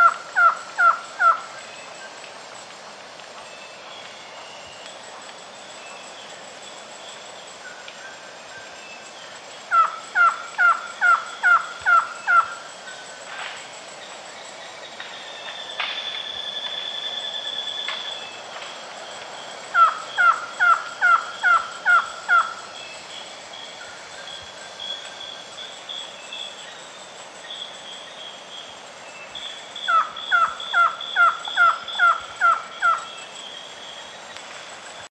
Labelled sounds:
White-shouldered Antshrike (Thamnophilus aethiops)
- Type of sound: song